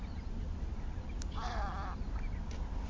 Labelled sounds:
Little Egret (Egretta garzetta)
- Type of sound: alarm call, flight call
- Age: adult
- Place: Great Britain, Somerset, England, United Kingdom
- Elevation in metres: 10
- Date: 2021-09-06 06:30